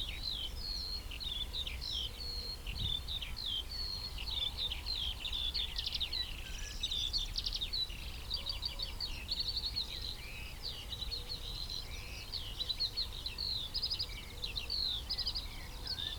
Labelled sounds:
Eurasian Skylark (Alauda arvensis)
- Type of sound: song